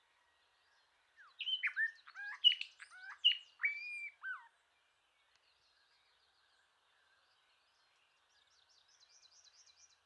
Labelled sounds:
Blue Mockingbird (Melanotis caerulescens)
- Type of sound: imitation, song
- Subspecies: caerulescens
- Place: San agustin Etla, Pequeña colina, Mexico
- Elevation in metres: 1700
- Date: 2021-04-08 06:30